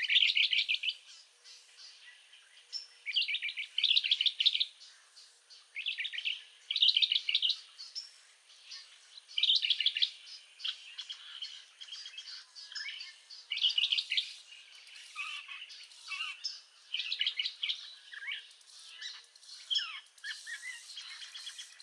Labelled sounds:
Crissal Thrasher (Toxostoma crissale)
- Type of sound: call